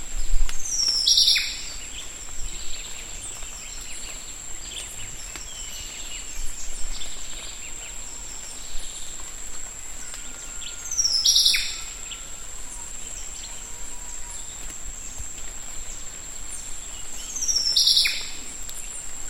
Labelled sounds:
Bay Wren (Cantorchilus nigricapillus)
- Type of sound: song type